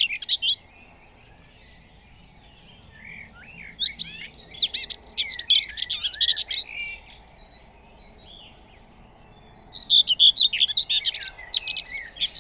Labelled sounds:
Common Whitethroat (Curruca communis)